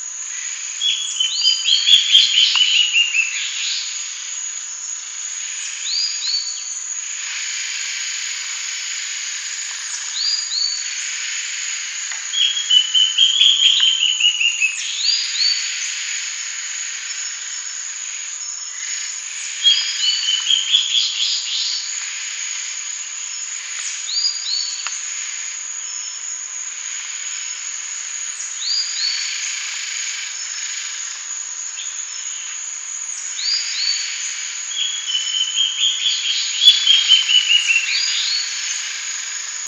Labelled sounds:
Guianan Warbling Antbird (Hypocnemis cantator)
- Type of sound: song